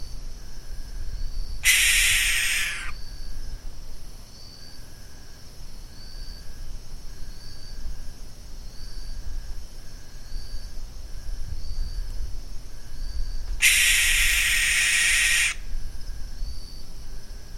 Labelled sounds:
American Barn Owl (Tyto furcata)
- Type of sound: call
- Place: Fazenda San Francisco, Miranda, Mato Grosso do Sul, Brazil
- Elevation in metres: 120
- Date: 2015-06-18 05:00
- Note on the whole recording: No modification. A pair of American Barn Owls were calling at first light on the buildings of Fazenda Sao Francisco